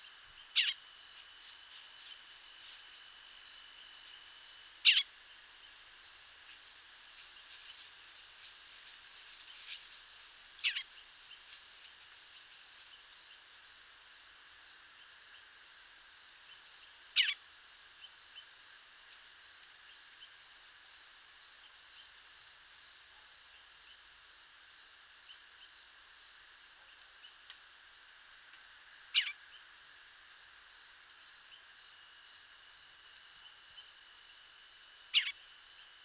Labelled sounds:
White-throated Towhee (Melozone albicollis)
- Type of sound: call
- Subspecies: albicollis
- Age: adult
- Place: SAn Agustin Etla, Lombriabono, Mexico
- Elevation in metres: 1700
- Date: 2020-08-16 20:30